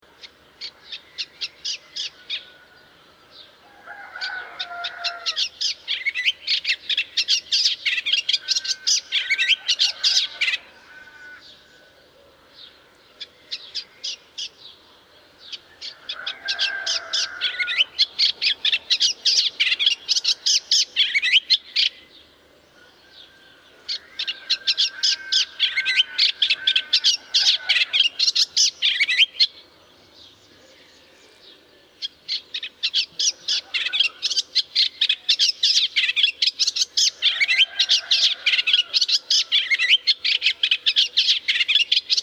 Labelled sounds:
Eastern Olivaceous Warbler (Iduna pallida)
- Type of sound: song
- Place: Lesbos Prefecture, North Aegean, Egeo, Greece
- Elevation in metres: 160
- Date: 2014-05-08 06:00